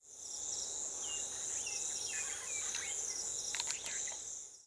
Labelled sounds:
Blue-breasted Kingfisher (Halcyon malimbica)
- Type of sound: song
- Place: Kassagne, Foni Bintang Karenai, Brikama, Gambia
- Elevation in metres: 20
- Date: 2023-11-20 07:30